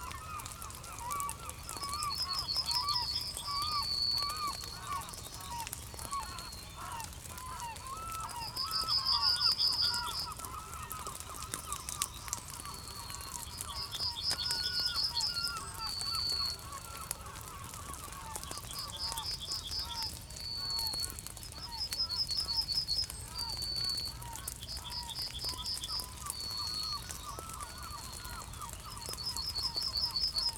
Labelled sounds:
Vega Gull (Larus vegae)